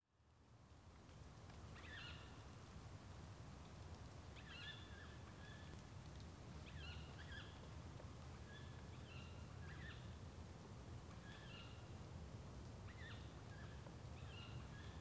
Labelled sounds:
Tawny Owl (Strix aluco)
- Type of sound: begging call
- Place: Naturpark Stromberg-Heuchelberg, Baden-Württemberg, Germany
- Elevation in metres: 300
- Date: 2023-05-17 22:27